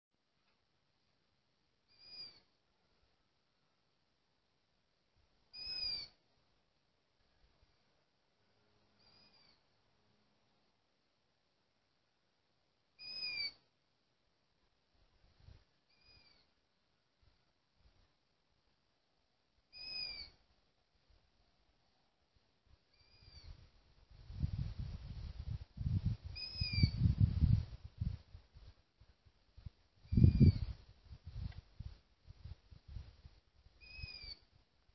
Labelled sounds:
Long-eared Owl (Asio otus)
- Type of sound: begging call
- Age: juvenile
- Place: Les Garrigues (near L'Albi), Lleida, Catalunya, Spain
- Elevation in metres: 500
- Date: 2017-06-11 00:30